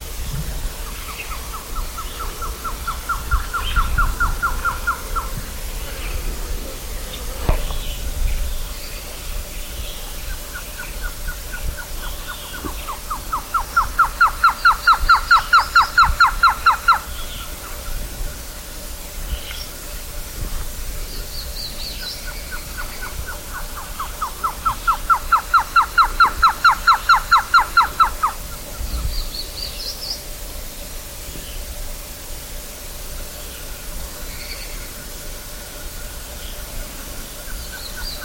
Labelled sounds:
Blue-crowned Trogon (Trogon curucui)
- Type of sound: song
- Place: Morro Vermelho, Nísia Floresta, Rio Grande do Norte, Brazil
- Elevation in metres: 70
- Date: 2004-11-17 05:30